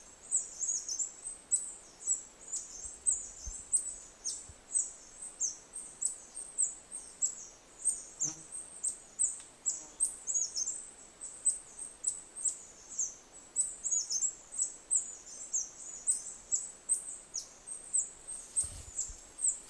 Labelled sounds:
Stripe-throated Hermit (Phaethornis striigularis)
- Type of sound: song
- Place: TCU Research Station, Costa Rica
- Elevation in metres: 700
- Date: 2011-03-16 11:15
- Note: Right in the middle of a lek. Multiple individuals calling